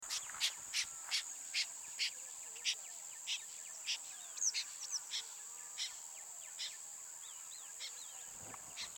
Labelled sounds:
Pin-tailed Snipe (Gallinago stenura)
- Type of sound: call
- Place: Kiat Ngong wetland, Laos
- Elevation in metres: 150
- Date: 2008-12-20 06:00